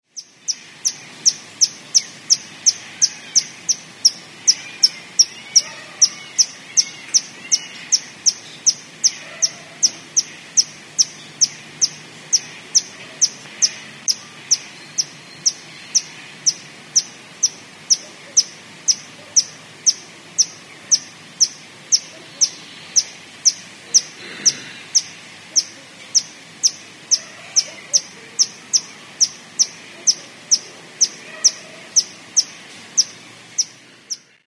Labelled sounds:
Rivoli's Hummingbird (Eugenes fulgens)
- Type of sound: call
- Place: las cumbres, Guatemala
- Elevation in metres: 1700
- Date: 2011-03-26 08:00
- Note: Pine-oak woodland. Residential. This guy is a regular at my feeder. Sitting 5 mts. away on an oak twig, waiting his chance